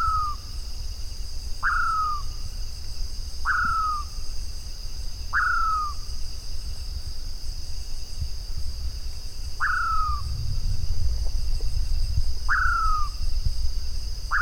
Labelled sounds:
Ocellated Poorwill (Nyctiphrynus ocellatus)
- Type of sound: song